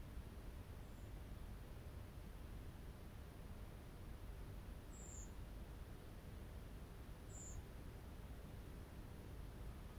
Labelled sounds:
Redwing (Turdus iliacus)
- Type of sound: nocturnal flight call
- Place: Kleve (near Weeze), Düsseldorf, Nordrhein-Westfalen, Germany
- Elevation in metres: 30
- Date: 2020-03-20 03:27